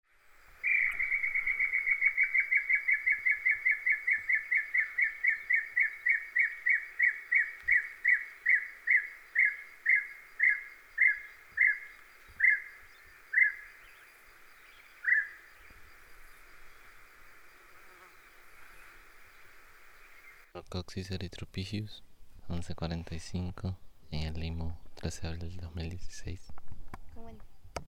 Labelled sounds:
Lesser Ground Cuckoo (Morococcyx erythropygus)
- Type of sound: song
- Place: Metapán, Santa Ana, El Salvador
- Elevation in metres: 1400
- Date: 2016-04-13 11:30